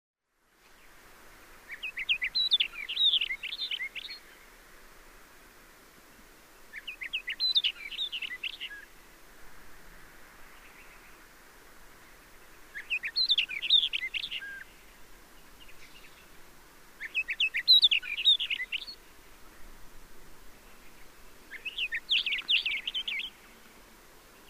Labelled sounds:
Hume's Wheatear (Oenanthe albonigra)
- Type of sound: song
- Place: Saiq, Ad Dakhiliyah ‍Governorate, Oman
- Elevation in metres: 2300
- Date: 2023-01-19 09:30